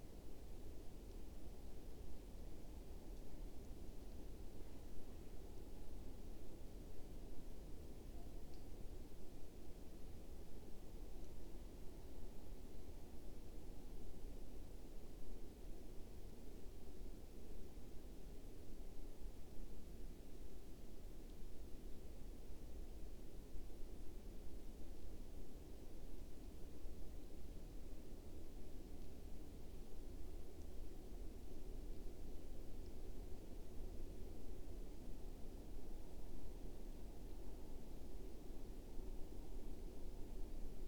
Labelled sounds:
Great Grey Owl (Strix nebulosa)
- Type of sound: song